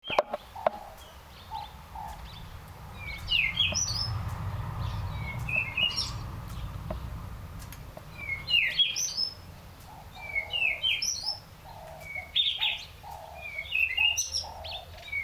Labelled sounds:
Cape Robin-Chat (Cossypha caffra)
- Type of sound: song
- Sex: male
- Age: adult
- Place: Fleurdal, Bloemfontein, Free State, South Africa
- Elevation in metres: 1400
- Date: 2020-03-27 08:30